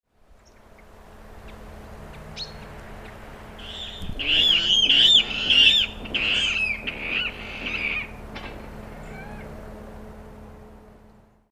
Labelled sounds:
Water Rail (Rallus aquaticus)
- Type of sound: call
- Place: Golfteich, Duene, Heligoland, Schleswig-Holstein, Germany
- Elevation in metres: 0
- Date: 2012-10-18 08:50
- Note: Two migrants calling from dense cover on the banks of a pond. Recording equipment: Sennheiser ME67, Sound Devices 702